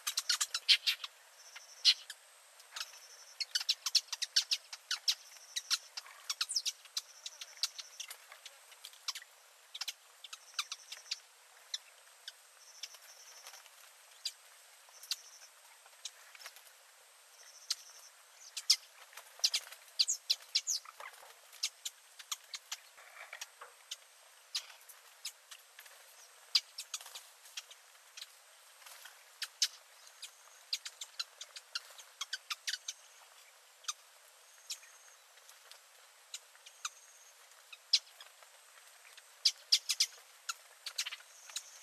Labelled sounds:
Black-headed Weaver (Ploceus melanocephalus)